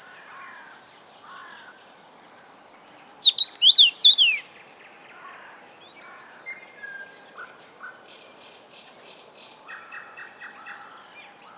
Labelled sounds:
Common Rosefinch (Carpodacus erythrinus)
- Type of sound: song